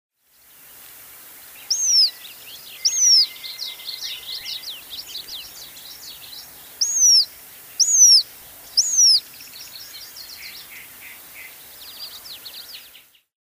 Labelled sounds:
Northern Harrier (Circus hudsonius)
- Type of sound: call
- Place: Monument Rd and nearby trails, Tijuana River Valley, San Diego, California, United States
- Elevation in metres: 10
- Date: 2019-06-27 07:10